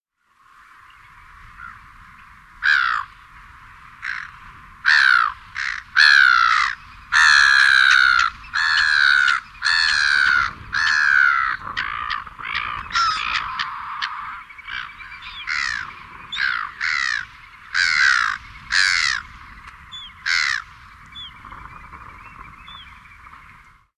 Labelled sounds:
Grey-headed Gull (Chroicocephalus cirrocephalus)
- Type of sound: call
- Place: Laguna Paraiso, Lima, Peru
- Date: 2008-07-23 12:00
- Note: ID certainty 100%. (Archiv. tape 531 side A track 73 seq. A)